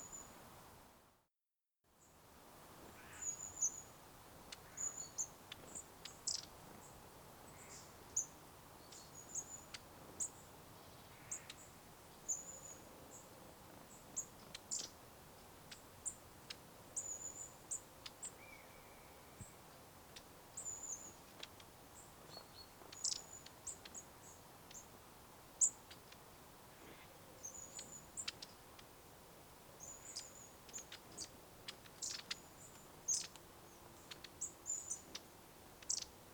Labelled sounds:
Long-tailed Tit (Aegithalos caudatus)